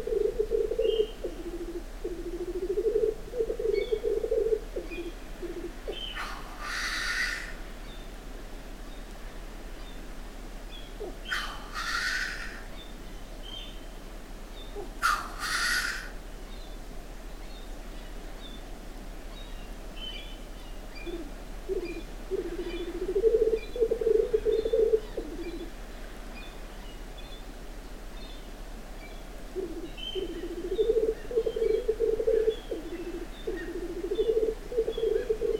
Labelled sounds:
Black Grouse (Lyrurus tetrix)